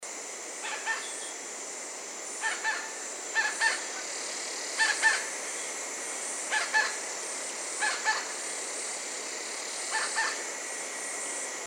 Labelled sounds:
Sulawesi Hornbill (Rhabdotorrhinus exarhatus)
- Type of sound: call
- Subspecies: sanfordi
- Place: Pos 2, Route to Mekongga, Wawo, North Kolaka Regency, South East Sulawesi, Indonesia
- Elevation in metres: 380
- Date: 2020-09-15 16:36